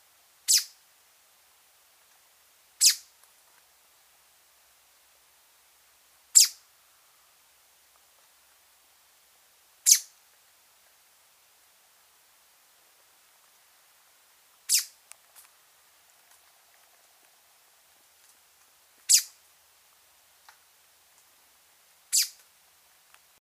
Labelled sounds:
Slender Antbird (Rhopornis ardesiacus)
- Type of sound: call